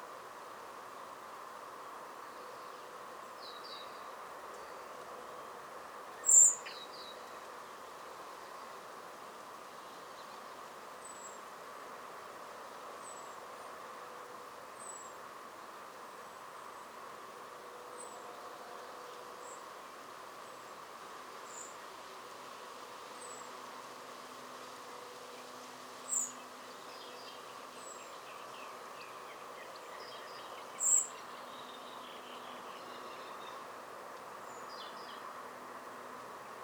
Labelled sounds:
Common Blackbird (Turdus merula)
- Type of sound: call